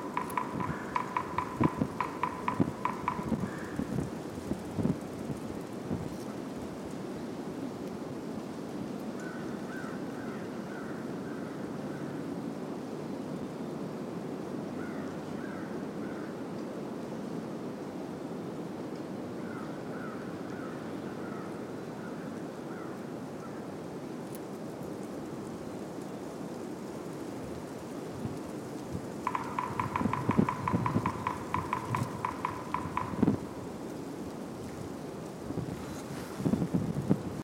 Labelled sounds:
Yellow-bellied Sapsucker (Sphyrapicus varius)
- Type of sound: drumming